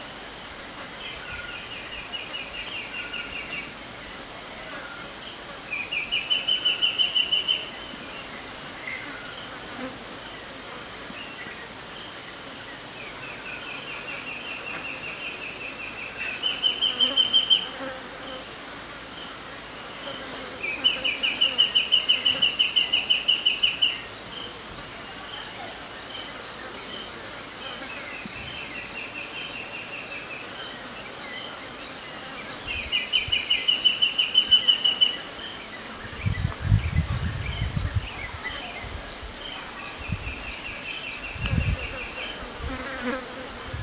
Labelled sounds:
Little Sparrowhawk (Accipiter minullus)
- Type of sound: call